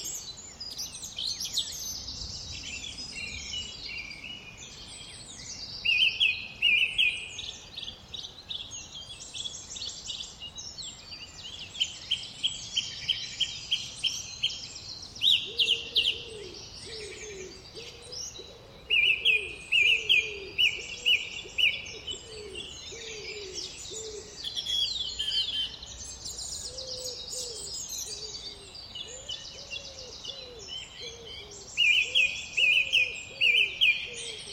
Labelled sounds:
Song Thrush (Turdus philomelos)
- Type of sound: song